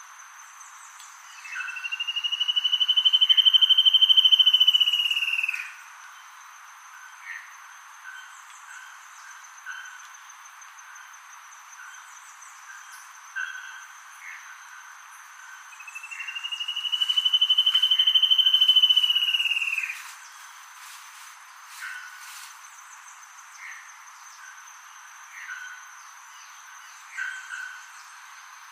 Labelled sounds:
Spot-backed Antshrike (Hypoedaleus guttatus)
- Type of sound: song
- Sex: male
- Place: Green Trail, Reserva Ecológica de Guapiaçu, RJ, Brazil
- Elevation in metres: 170
- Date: 2015-10-03 08:00